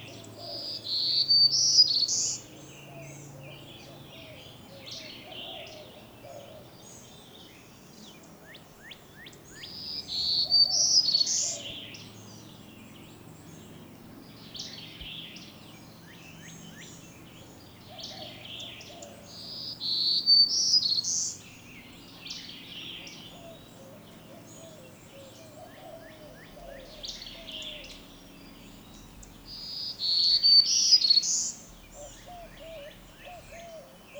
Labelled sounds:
Golden-cheeked Warbler (Setophaga chrysoparia)
- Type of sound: song